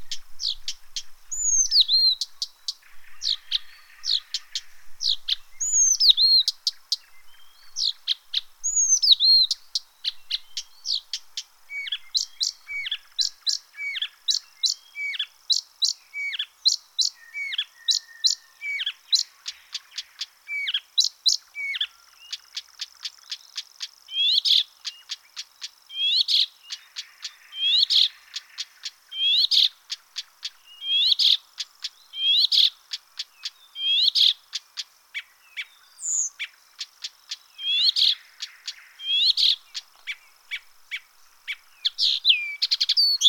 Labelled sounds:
Blyth's Reed Warbler (Acrocephalus dumetorum)